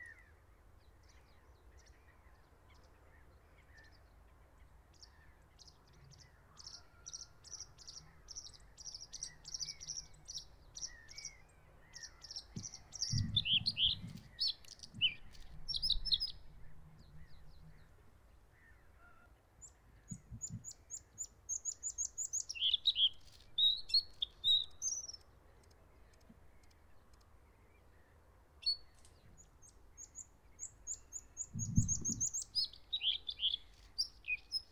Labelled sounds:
Bluethroat (Luscinia svecica)
- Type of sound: song